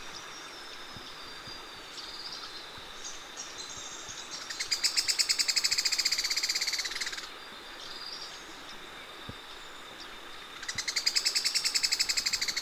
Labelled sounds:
Buff-browed Foliage-gleaner (Syndactyla rufosuperciliata)
- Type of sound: song